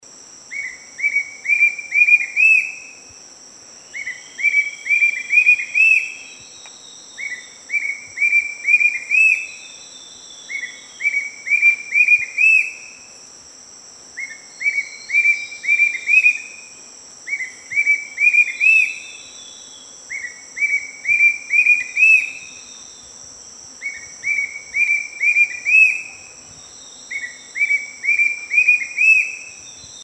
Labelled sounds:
Bright-rumped Attila (Attila spadiceus)
- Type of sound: song
- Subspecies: spadiceus
- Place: Estrada do Portão, Parque Nacional do Viruá, Caracaraí, Roraima, Brazil
- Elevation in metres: 90
- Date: 2013-02-07 16:30
- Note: Terra-firme forest